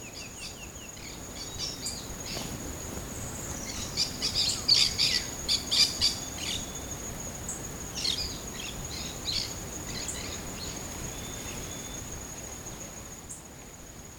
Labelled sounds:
Maroon-bellied Parakeet (Pyrrhura frontalis)
- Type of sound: flight call
- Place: Pilcomayo, Formosa, Argentina
- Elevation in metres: 80
- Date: 2018-04-19 14:30